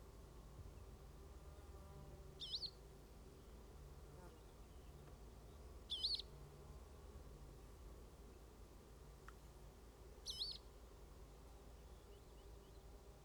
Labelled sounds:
Rock Sparrow (Petronia petronia)
- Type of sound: call